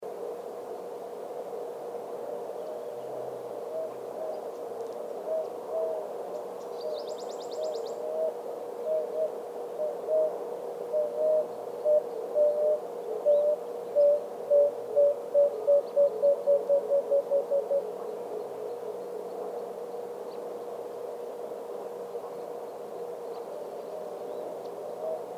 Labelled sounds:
Emerald-spotted Wood Dove (Turtur chalcospilos)
- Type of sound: song
- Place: Mjejane Private Game Reserve, Hectorspruit, Mpumalanga, South Africa
- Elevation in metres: 220
- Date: 2017-07-06 07:30
- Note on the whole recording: In the background you can hear the similar song of the Tambourine Dove - though the latter is much deeper and given in a longer sequence. Filtered a little to reduce other frequencies